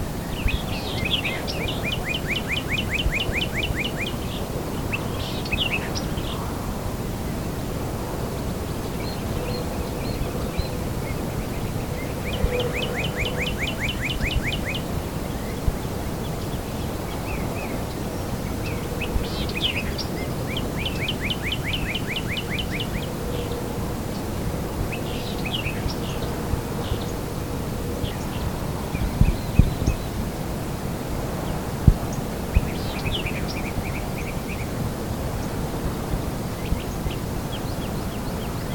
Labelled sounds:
White-eyed Vireo (Vireo griseus)
- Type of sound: song